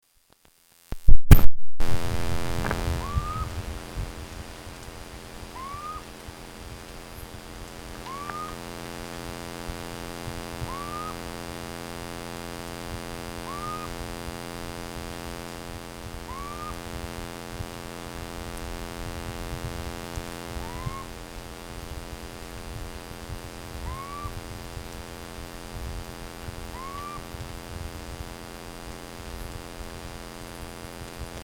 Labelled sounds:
White-faced Nunbird (Hapaloptila castanea)
- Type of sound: song
- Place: am Peru Abra Patricia, San Martin
- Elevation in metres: 2200
- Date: 2011-11-09 10:10